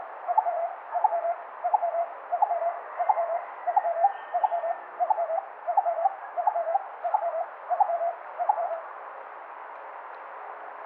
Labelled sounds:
Vinaceous Dove (Streptopelia vinacea)
- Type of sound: song